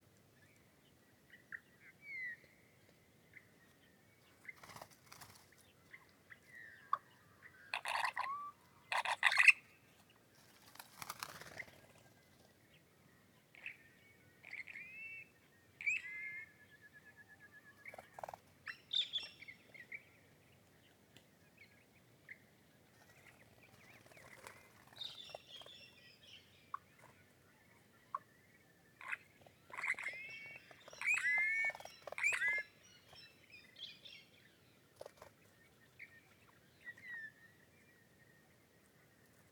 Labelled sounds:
Spiny-cheeked Honeyeater (Acanthagenys rufogularis)
- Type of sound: song
- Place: Paroo Darling National Park, New South Wales, Australia
- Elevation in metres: 120
- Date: 2021-10-03 09:30